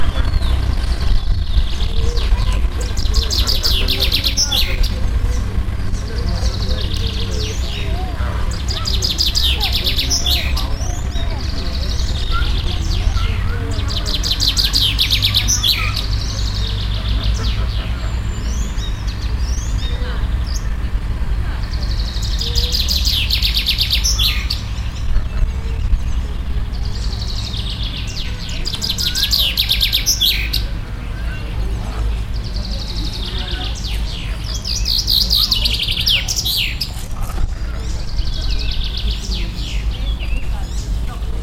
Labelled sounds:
Common Chaffinch (Fringilla coelebs)
- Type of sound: song
- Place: Antakalnio seniūnija (near Vilnius), Vilniaus miesto savivaldybė, Vilnius County, Lithuania
- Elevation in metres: 140
- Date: 2014-05-24 11:00